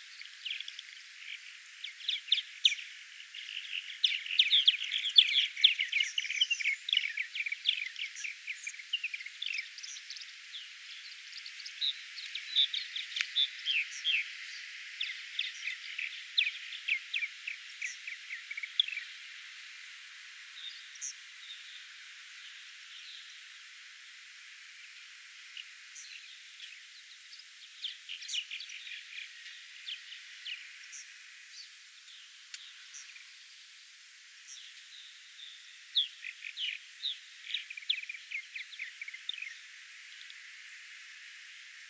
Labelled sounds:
Purple Martin (Progne subis)
- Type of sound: song